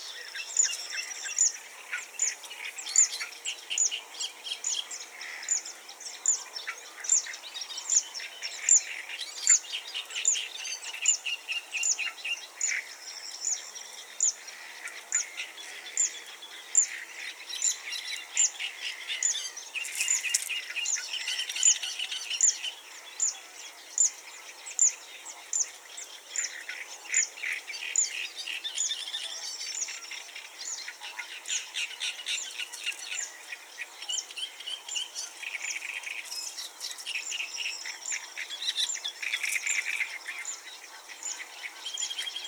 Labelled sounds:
Zitting Cisticola (Cisticola juncidis)
- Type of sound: song